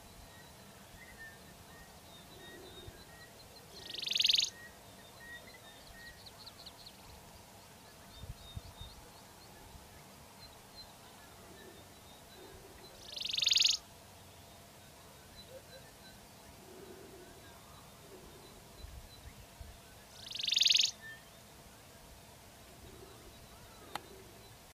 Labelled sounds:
Grey-backed Cisticola (Cisticola subruficapilla)
- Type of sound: call